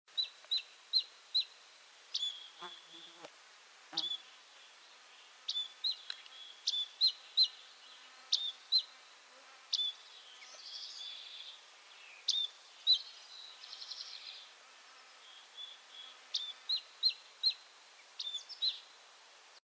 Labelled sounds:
American Dusky Flycatcher (Empidonax oberholseri)
- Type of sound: call
- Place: Observatorio area, Sierra San Pedro Martir, Baja California, Mexico
- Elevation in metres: 2600
- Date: 2001-06-15 12:30
- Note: dee-hic series of calls, 2nd recording of this individual